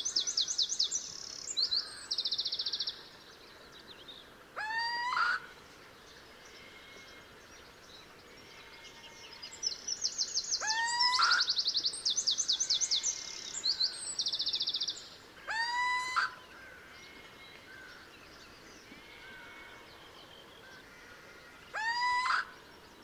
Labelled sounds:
Little Owl (Athene noctua)